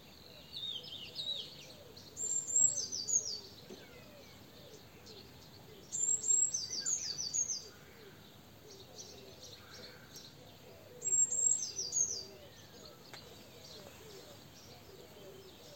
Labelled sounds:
Eurasian Blue Tit (Cyanistes caeruleus)
- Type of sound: call